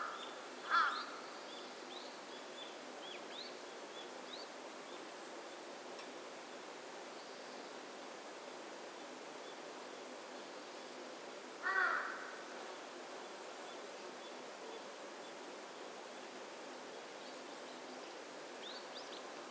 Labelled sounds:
Large-billed Crow (Corvus macrorhynchos)